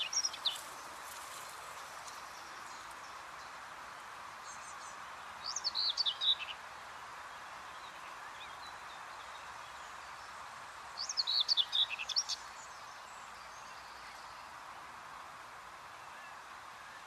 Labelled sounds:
Common Whitethroat (Curruca communis)